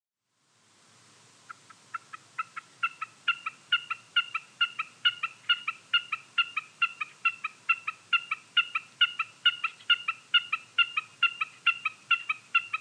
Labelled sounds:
Common Snipe (Gallinago gallinago)
- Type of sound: song
- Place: Vissjön, Uppland, Sweden
- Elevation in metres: 40
- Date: 2013-04-27 21:45